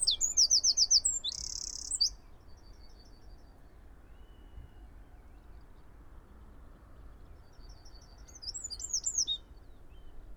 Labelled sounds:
Eurasian Wren (Troglodytes troglodytes)
- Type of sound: song